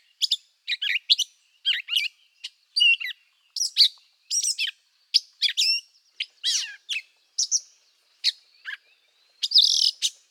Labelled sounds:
Grey Catbird (Dumetella carolinensis)